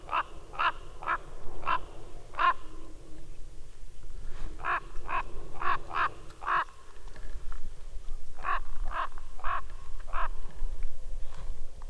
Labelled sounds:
Northern Raven (Corvus corax)
- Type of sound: flight call
- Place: Viggianello, Provincia di Potenza, Basilicata, Italy
- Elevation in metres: 1900
- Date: 2017-10-26 12:30